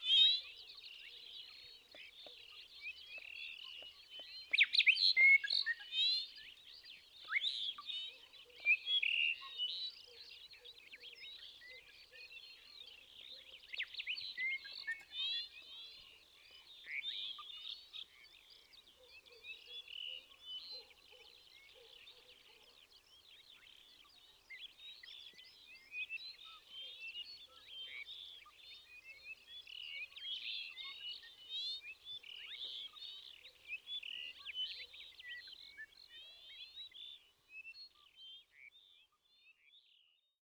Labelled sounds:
Dupont's Lark (Chersophilus duponti)
- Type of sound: song